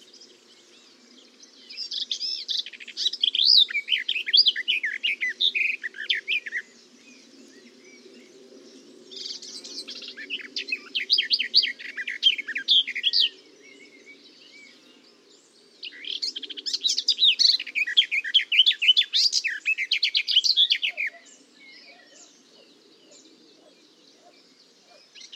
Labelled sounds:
Garden Warbler (Sylvia borin)
- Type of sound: song